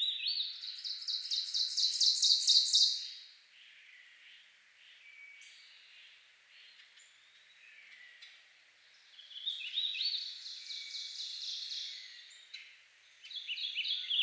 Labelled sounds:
Ovenbird (Seiurus aurocapilla)
- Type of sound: song